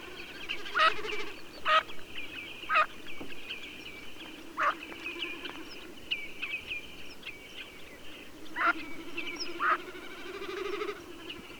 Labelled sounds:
Eurasian Teal (Anas crecca)
- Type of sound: call
- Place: Myvatn, Iceland
- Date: 2015-06-29
- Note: AD, F